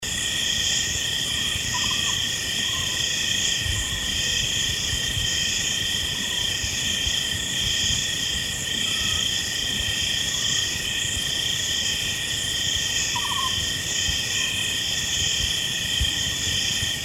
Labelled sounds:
African Scops Owl (Otus senegalensis)
- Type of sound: song
- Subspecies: senegalensis
- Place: Soma swamps, Gambia
- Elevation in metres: 5